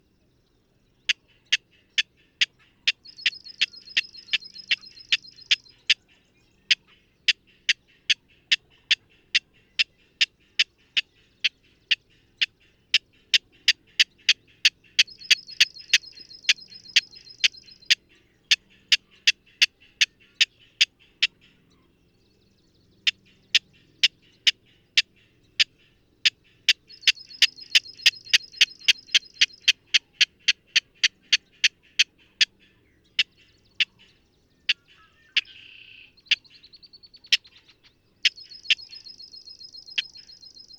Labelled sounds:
King Rail (Rallus elegans)
- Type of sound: call, male advertising call
- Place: Horicon Marsh, Dodge Co, Wisconsin, United States
- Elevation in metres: 261
- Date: 2012-06-02 05:30